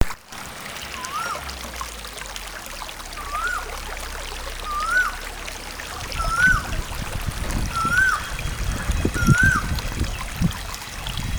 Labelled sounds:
Asian Koel (Eudynamys scolopaceus)
- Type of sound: song
- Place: Booluvampatti, Coimbatore, Tamil Nadu, India
- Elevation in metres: 480
- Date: 2015-07-11 18:00